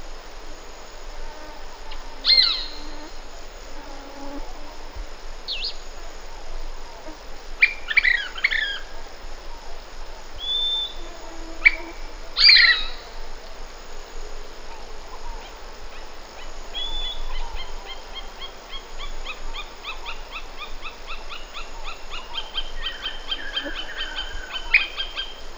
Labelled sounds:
Brown-crested Flycatcher (Myiarchus tyrannulus)
- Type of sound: canto